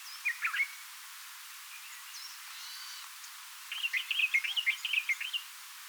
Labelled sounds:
Dark-capped Bulbul (Pycnonotus tricolor)
- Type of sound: call
- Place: Banda-cottage, forest edge, agricultur landscape, Mafwemiro forest, Mpwapwa, Dodoma Region, Tanzania
- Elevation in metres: 1864
- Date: 2019-06-21 06:57